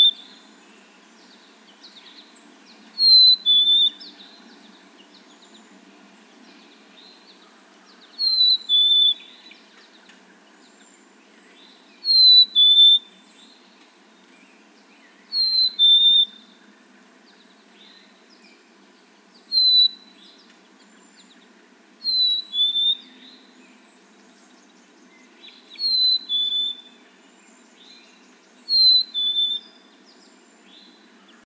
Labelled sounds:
Black-capped Chickadee (Poecile atricapillus)
- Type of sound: song